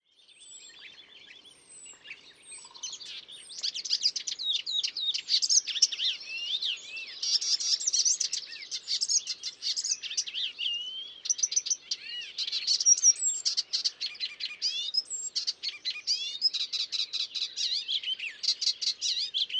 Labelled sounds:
Icterine Warbler (Hippolais icterina)
- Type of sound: song
- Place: Castricum, Castricum, North Holland, Netherlands
- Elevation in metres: 0
- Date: 2020-05-30 5:28